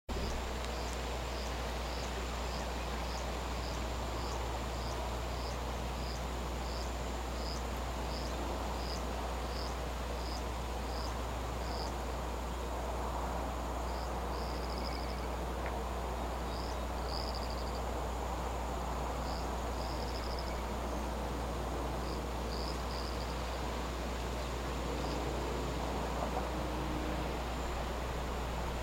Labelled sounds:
Black-chinned Hummingbird (Archilochus alexandri)
- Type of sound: flight call
- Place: Gilbert Riparian Preserve, Maricopa County, Arizona, United States
- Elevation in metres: 380
- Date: 2014-06-16 19:29